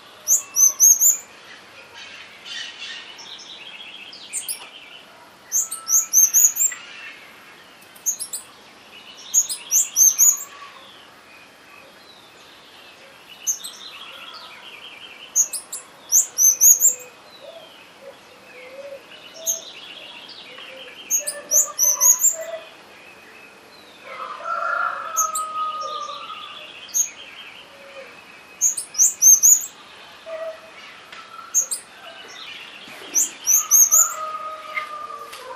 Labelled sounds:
Crowned Slaty Flycatcher (Griseotyrannus aurantioatrocristatus)
- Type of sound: song